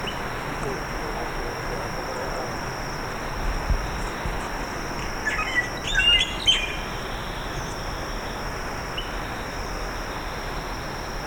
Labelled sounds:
Golden-tufted Mountain Grackle (Macroagelaius imthurni)
- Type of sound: song
- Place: La Escalera, Sierra de Lema, Bolívar, Venezuela
- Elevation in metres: 1300
- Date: 1994-07-10
- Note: One of a pair perched high in a tree